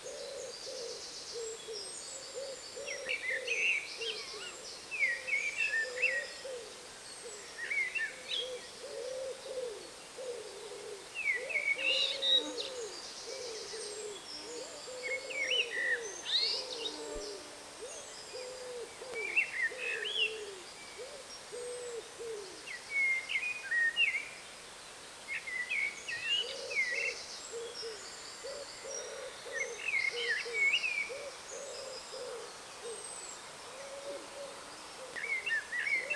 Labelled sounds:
Common Blackbird (Turdus merula)
- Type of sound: song